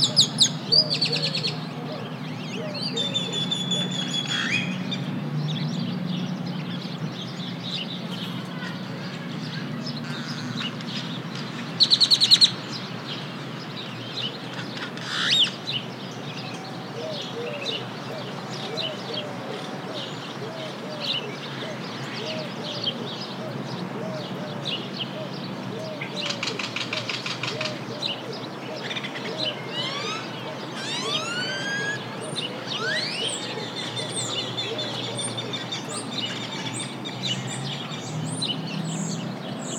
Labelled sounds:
Great-tailed Grackle (Quiscalus mexicanus)
- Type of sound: song